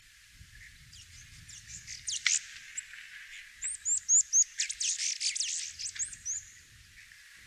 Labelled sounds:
Coppery Metaltail (Metallura theresiae)
- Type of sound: chasing call
- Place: Bosque Unchog, Huánuco, Peru
- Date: 2008-07-28 09:30
- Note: ID certainty 100%. (Archiv. tape 533 side A track 13 seq. A)